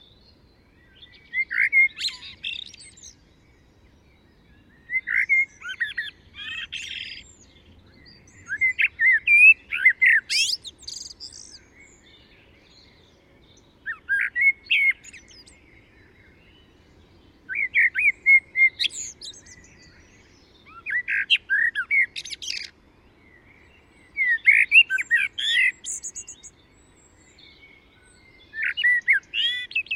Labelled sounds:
Common Blackbird (Turdus merula)
- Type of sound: song